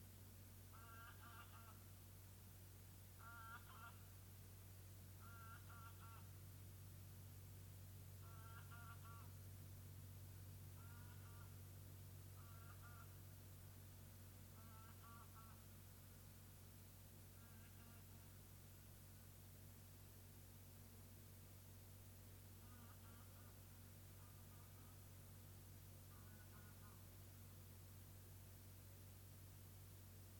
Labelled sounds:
Greylag Goose (Anser anser)
- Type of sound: flight call